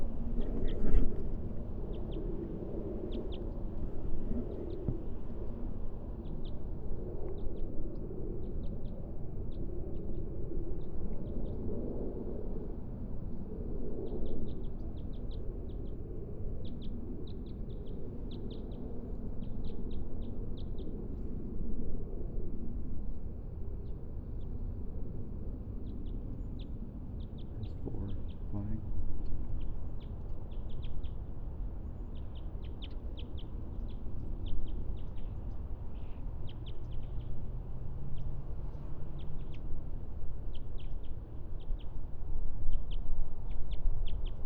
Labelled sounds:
Red Crossbill (Loxia curvirostra)
- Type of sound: call, flight call
- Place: Highlands-Baywood Park, San Mateo County, California, United States
- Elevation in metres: 340
- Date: 2023-11-26 09:22